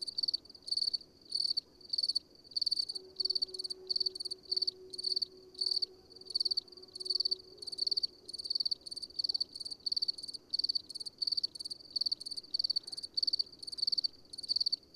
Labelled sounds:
Field Cricket (Gryllus campestris)
- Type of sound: song